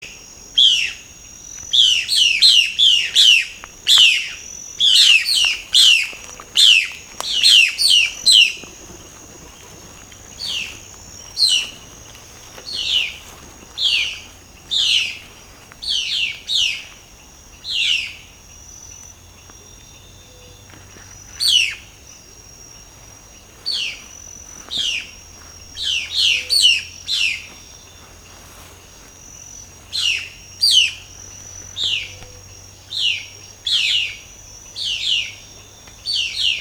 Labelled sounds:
Violaceous Jay (Cyanocorax violaceus)
- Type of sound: call
- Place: La Candelaria, vereda El Guira (Tauramena, Casanare), Colombia
- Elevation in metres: 190
- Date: 2015-04-28 05:26